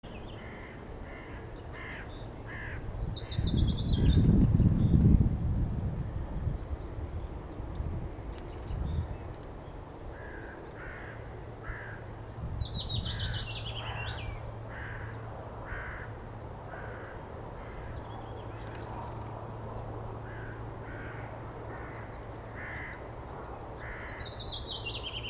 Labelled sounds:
Willow Warbler (Phylloscopus trochilus)
- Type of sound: song
- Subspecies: yakutensis
- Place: Noyabrsk, Gorod Noyabr'sk, Yamalo-Nenetskiy, Russian Federation
- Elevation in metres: 90
- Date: 2018-06-04 08:30